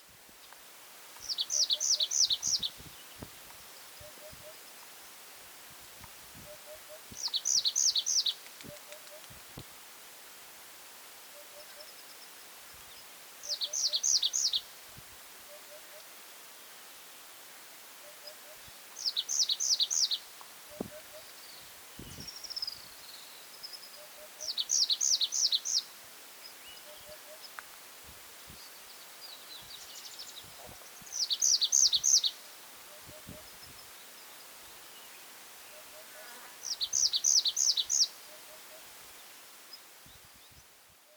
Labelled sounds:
Somali Bunting (Emberiza poliopleura)
- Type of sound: song
- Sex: male
- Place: Las Geel, Woqooyi Galbeed, Somaliland, Somalia
- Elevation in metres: 1000
- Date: 2014-04-05 11:00